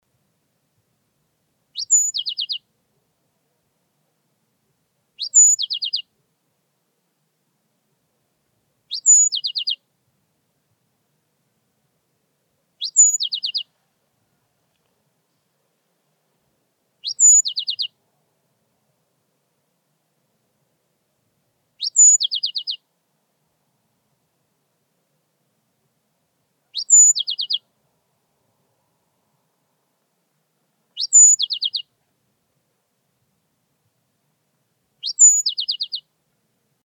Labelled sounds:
Black-throated Sparrow (Amphispiza bilineata)
- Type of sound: song
- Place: Davis Mountains State Park, Skyline Drive, Jeff Davis County, Texas, United States
- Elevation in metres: 1600
- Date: 2022-04-24 07:30